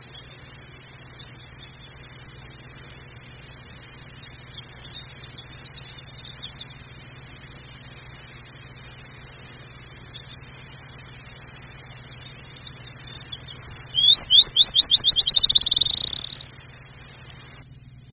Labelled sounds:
Black-chinned Sparrow (Spizella atrogularis)
- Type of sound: song